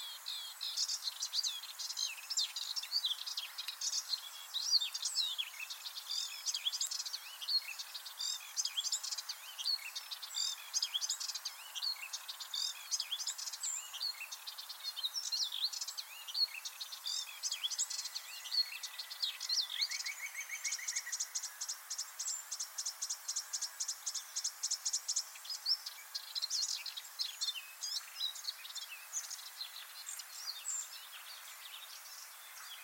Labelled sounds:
Melodious Warbler (Hippolais polyglotta)
- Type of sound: song